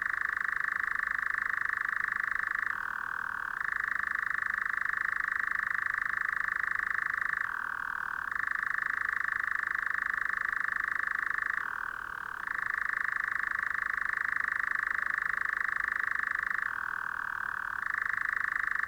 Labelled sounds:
European Nightjar (Caprimulgus europaeus)